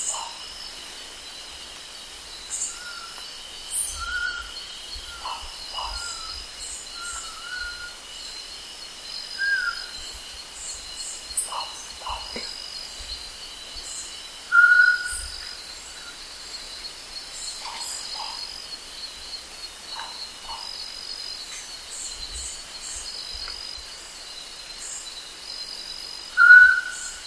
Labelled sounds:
Sulawesi Scops Owl (Otus manadensis)
- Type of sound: song